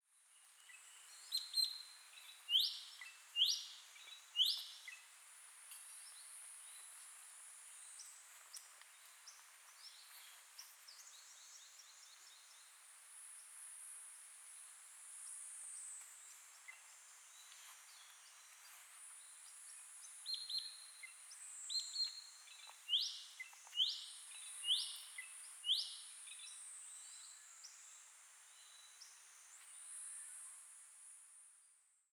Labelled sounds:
Andaman Drongo (Dicrurus andamanensis)
- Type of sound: song
- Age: adult
- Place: Kalatang, South Andaman County, Andaman and Nicobar Islands, India
- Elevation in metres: 90
- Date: 2022-12-12 11:30